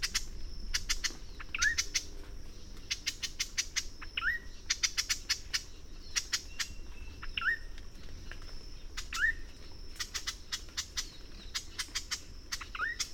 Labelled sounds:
Long-billed Wren (Cantorchilus longirostris)